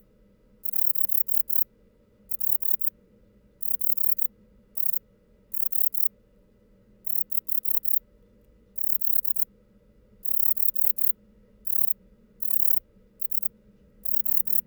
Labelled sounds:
Bicolorana bicolor
- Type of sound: calling song